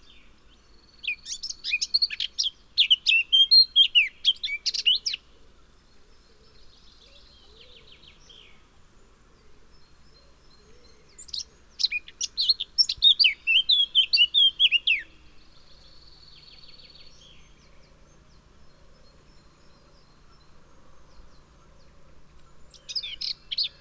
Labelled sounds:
Eurasian Blackcap (Sylvia atricapilla)
- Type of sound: song